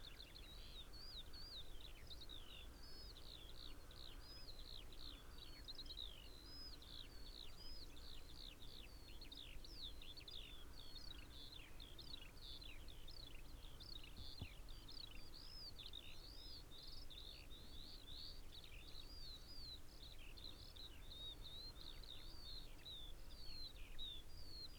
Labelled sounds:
Eurasian Skylark (Alauda arvensis)
- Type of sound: song